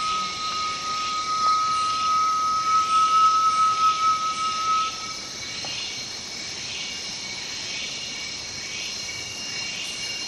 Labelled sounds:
Brazilian Tinamou (Crypturellus strigulosus)
- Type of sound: song